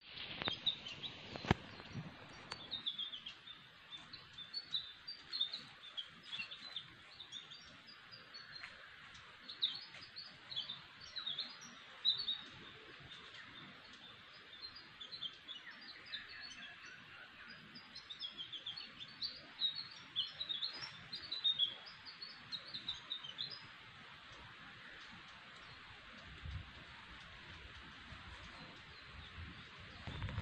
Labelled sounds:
Olive Sunbird (Cyanomitra olivacea)
- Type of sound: song
- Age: adult
- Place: Chama forest, Meru, Arusha Region, Tanzania
- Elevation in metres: 1300
- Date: 2020-10-22 10:59